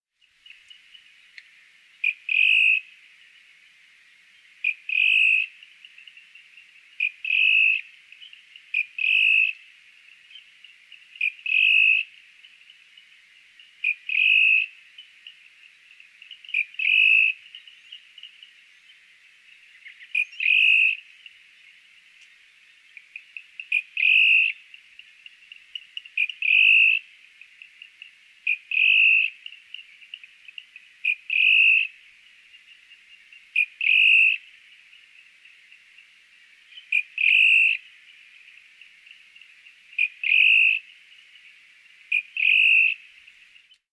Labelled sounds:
Junin Antpitta (Grallaria obscura)
- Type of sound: song
- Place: Carrizales bridge area, Junín, Peru
- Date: 2008-08-07 12:00
- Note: ID certainty 100%. (Archiv. tape 538 side A track 164 seq. B)